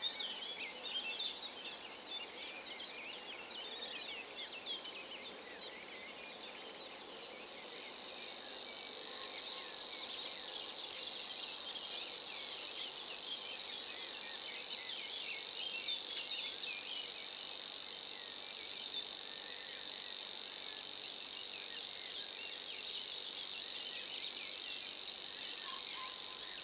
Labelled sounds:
Savi's Warbler (Locustella luscinioides)